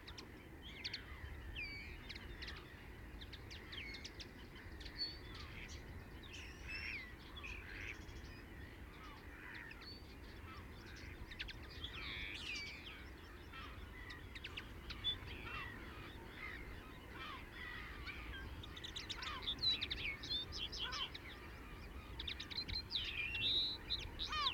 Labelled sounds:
Common Linnet (Linaria cannabina)